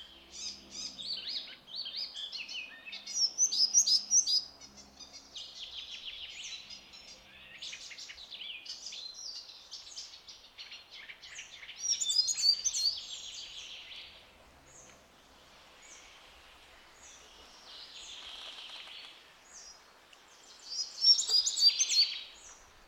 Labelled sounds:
Semicollared Flycatcher (Ficedula semitorquata)
- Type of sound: song